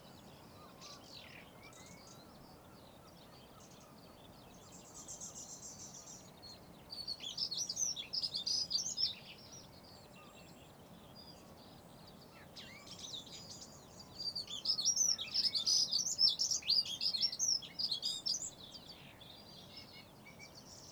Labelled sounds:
Dunnock (Prunella modularis)
- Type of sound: song